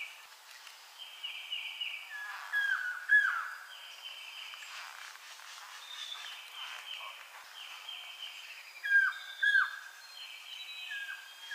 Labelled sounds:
Collared Trogon (Trogon collaris)